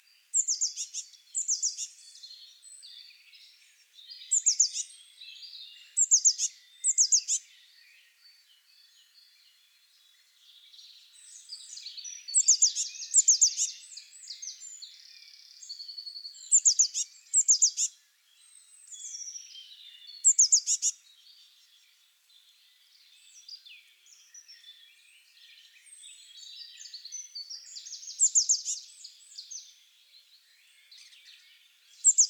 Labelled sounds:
Eurasian Blue Tit (Cyanistes caeruleus)
- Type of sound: call
- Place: Fontaine-le-Comte, Vienne, Nouvelle-Aquitaine, France
- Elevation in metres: 140
- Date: 2020-04-04 19:14